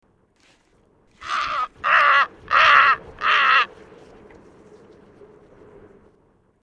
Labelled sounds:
Wattled Ibis (Bostrychia carunculata)
- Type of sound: call
- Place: Sanetti Plateau, Ethiopia
- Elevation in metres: 4000
- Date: 2015-01-02 13:00
- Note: calls from one of a group of four or so birds at the edge of a small pool above treeline